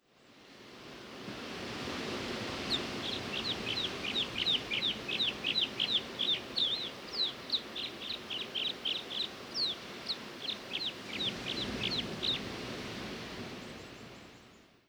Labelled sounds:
Caribbean Martin (Progne dominicensis)
- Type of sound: call
- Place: Ocean City, Saint Philip, Barbados
- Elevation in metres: 30
- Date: 2023-07-08 09:30